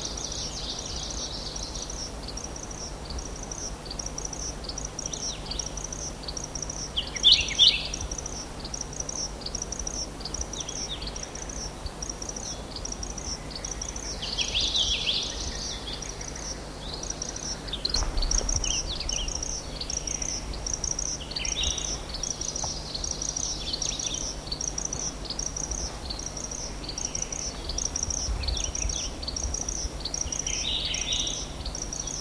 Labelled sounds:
Spotted Bush Warbler (Locustella thoracica)
- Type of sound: song